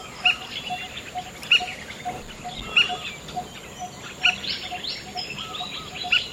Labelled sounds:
Laced Woodpecker (Picus vittatus)
- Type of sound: call
- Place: Kuala Selangor, Selangor, Malaysia
- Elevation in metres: 20
- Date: 2014-07-23 07:30